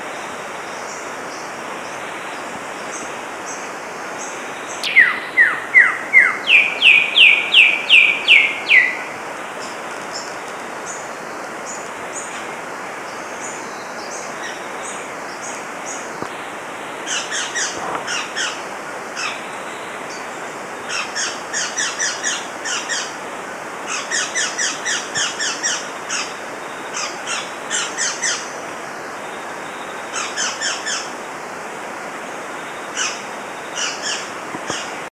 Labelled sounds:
Olive Tanager (Chlorothraupis frenata)